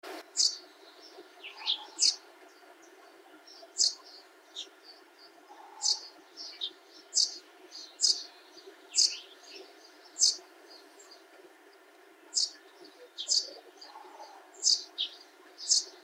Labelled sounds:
House Sparrow (Passer domesticus)
- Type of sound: call
- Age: juvenile, uncertain
- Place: Bobingen / Schwettinger -in Bayern, Germany
- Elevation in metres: 516
- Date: 2018-05-13